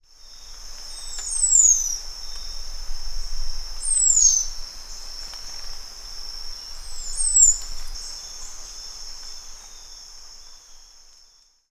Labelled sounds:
Purplish-mantled Tanager (Iridosornis porphyrocephalus)
- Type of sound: song
- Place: Montezuma Peak Road, Pueblo Rico, Risaralda, W Andes - Tatama National Park, Colombia
- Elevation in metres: 1700